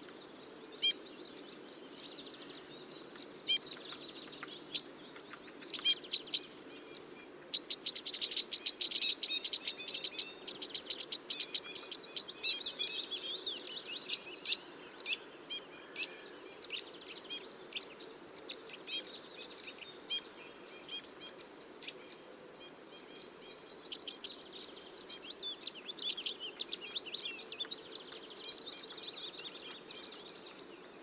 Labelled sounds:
Two-barred Crossbill (Loxia leucoptera)
- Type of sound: call